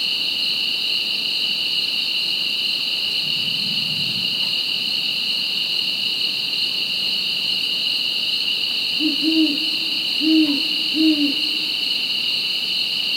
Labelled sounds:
Great Horned Owl (Bubo virginianus)
- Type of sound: song